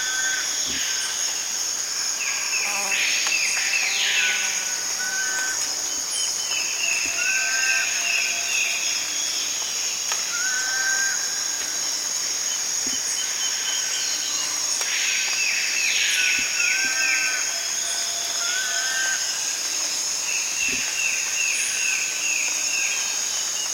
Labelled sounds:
Guianan Toucanet (Selenidera piperivora)
- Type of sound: call